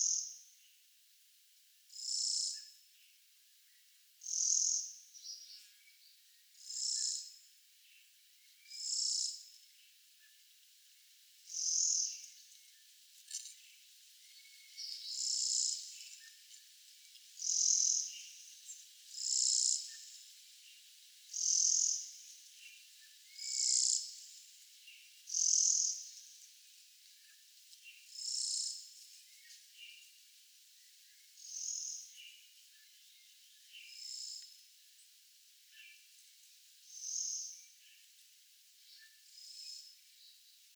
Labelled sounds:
Crescent-chested Warbler (Oreothlypis superciliosa)
- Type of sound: song